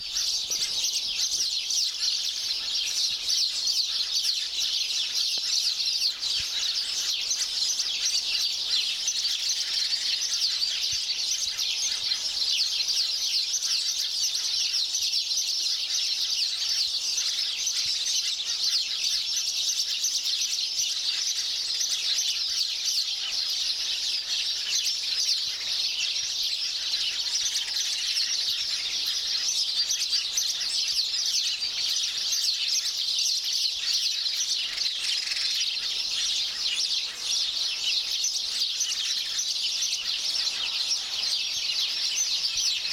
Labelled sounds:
Spanish Sparrow (Passer hispaniolensis)
- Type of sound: call, subsong
- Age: adult, juvenile
- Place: Teba (área recreativa Guadalteba), Spain
- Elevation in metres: 360
- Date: 2022-06-13 08:30
- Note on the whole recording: Gran colonia de cría